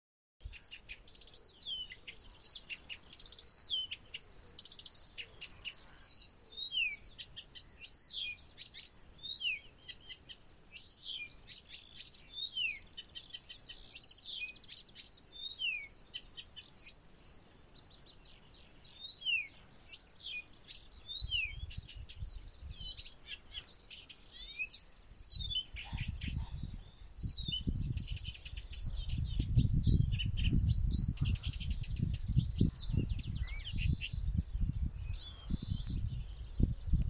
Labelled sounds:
Blyth's Reed Warbler (Acrocephalus dumetorum)
- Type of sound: imitation, song
- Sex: male
- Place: Walsey Hills NOA reserve, Cley, Norfolk, Great Britain, United Kingdom
- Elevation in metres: 10
- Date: 2020-05-27 09:00
- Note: This shorter clip of the very vocal Blyth's Reed Warbler includes snatches of Common Rosefinch type notes. The bird also included Moorhen and Blue Tit within a small variety of mimic'ed species. The bird sang continuously but showed very rarely in dense cover